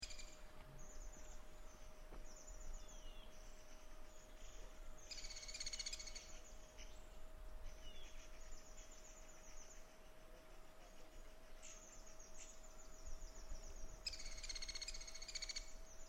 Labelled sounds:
Rufous-bellied Woodpecker (Dendrocopos hyperythrus)
- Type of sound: call
- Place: am India Eaglenest Wildlife Sanctuary, Arunachal Pradesh
- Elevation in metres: 2350
- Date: 2010-12-26